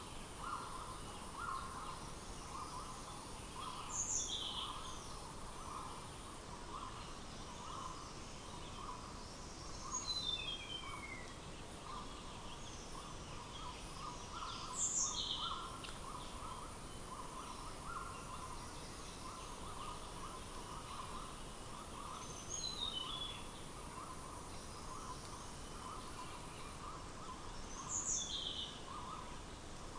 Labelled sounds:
Blue-throated Blue Flycatcher (Cyornis rubeculoides)
- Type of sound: song
- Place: Wangdue Phodrang, Bhutan
- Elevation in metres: 1300
- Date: 2017-04-28 10:30
- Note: This recording came from a Static-Sensor placed at a site near Ada Lake, Lomtshokha, Tsirang, Bhutan (precise co-ords currently unavailable) Not Filtered the downward cadence, Yellow-bellied fantail? Blue-throated Blue Flycatcher